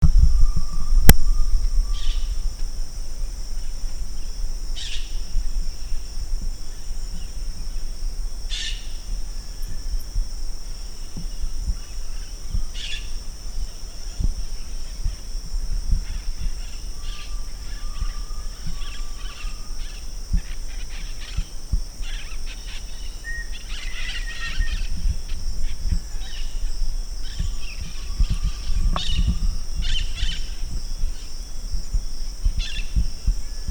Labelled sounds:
White-eyed Parakeet (Psittacara leucophthalmus)
- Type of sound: call
- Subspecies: callogenys
- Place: Ramal Icuriã, Assis Brasil, Acre, Brazil
- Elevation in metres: 320
- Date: 2013-06-25 08:30